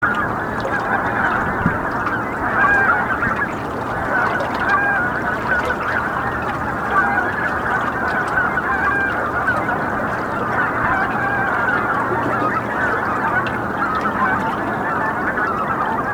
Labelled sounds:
Tundra Bean Goose (Anser serrirostris)
- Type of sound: call, flight call
- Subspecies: rossicus
- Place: Rybno-Slobodskiy rayon, Respublika Tatarstan, Russian Federation
- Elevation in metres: 50
- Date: 2016-05-02 05:30